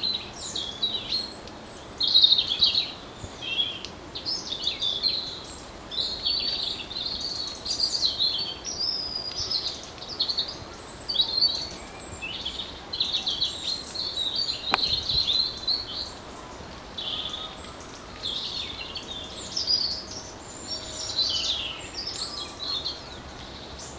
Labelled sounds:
European Robin (Erithacus rubecula)
- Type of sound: song